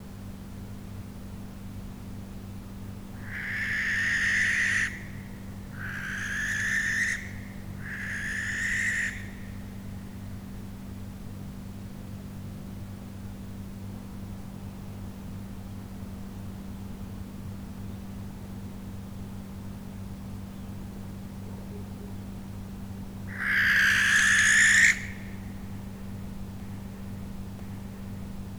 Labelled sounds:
Western Barn Owl (Tyto alba)
- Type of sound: song
- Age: adult
- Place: Cabanas de Tavira, Tavira, Faro, Portugal
- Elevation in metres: 10
- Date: 2021-01-27 01:00
- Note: Two birds together